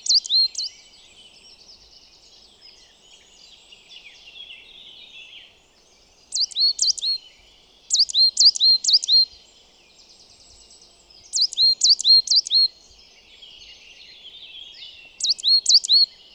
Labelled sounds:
Coal Tit (Periparus ater)
- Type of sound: song